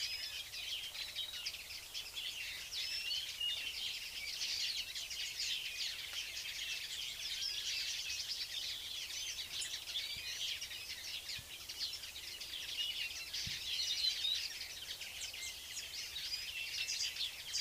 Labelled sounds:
Common Linnet (Linaria cannabina)